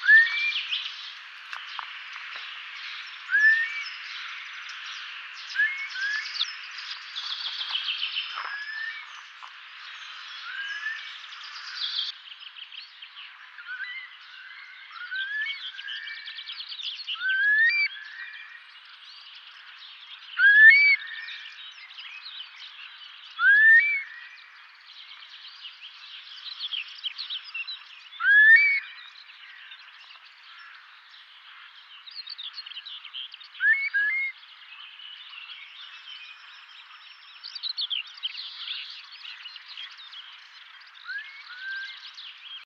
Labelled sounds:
Eurasian Curlew (Numenius arquata)
- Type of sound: song